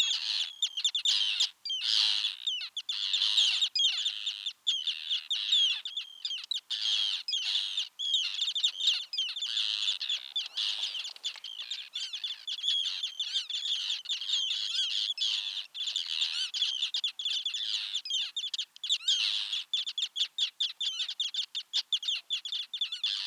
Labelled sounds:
Arctic Tern (Sterna paradisaea)
- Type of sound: flight call